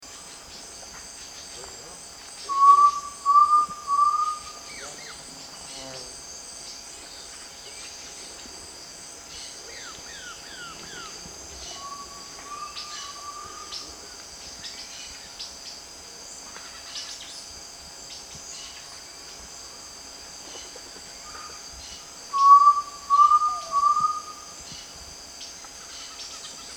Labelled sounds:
Undulated Tinamou (Crypturellus undulatus)
- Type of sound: song
- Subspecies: undulatus
- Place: Rio Chandless - Parque Estadual Chandless, Manoel Urbano - Acre, Brazil
- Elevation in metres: 180
- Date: 2019-05-07 06:30